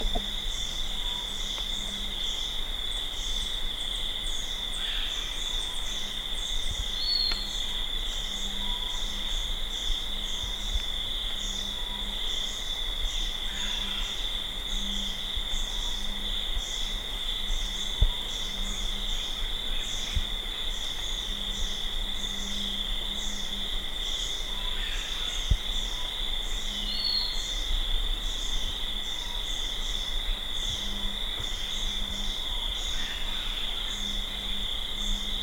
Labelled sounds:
Hooded Antpitta (Grallaricula cucullata)
- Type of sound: song
- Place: El Cedral, Risaralda, Colombia
- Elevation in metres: 2200
- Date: 2016-01-31 06:30
- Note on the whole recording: Spontaneously calling bird